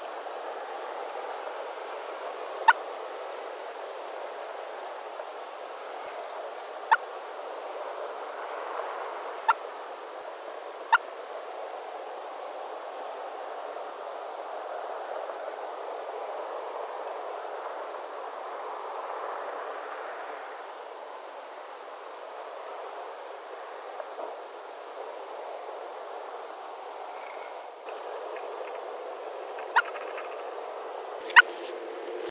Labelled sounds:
White-tailed Ptarmigan (Lagopus leucura)
- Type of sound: song